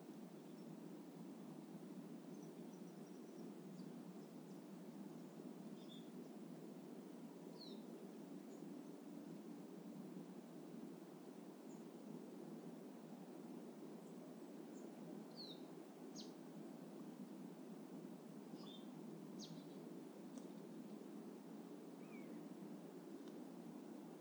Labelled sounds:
Marsh Tit (Poecile palustris)
- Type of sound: call